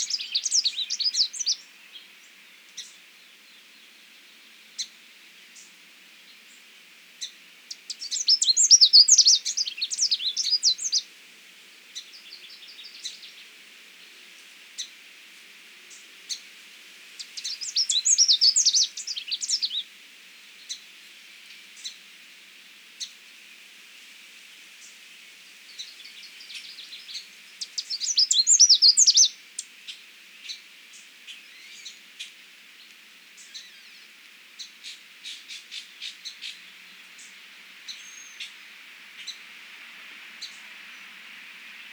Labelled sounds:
Canada Warbler (Cardellina canadensis)